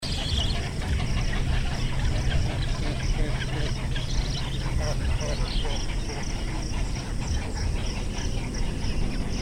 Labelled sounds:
Black-headed Ibis (Threskiornis melanocephalus)
- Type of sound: flight call
- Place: Keoladeo National Park (near Shreenagar Rural), Bharatpur, Rajasthan, India
- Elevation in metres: 180
- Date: 2014-10-02 08:30
- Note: Two black-headed ibises take flight from a nesting colony that included various other birds like Eurasian Spoonbills, Asian Openbills, Painted Storks, Indian Cormorants and Darters. Only volume pushed up. No other editing except format change to MP3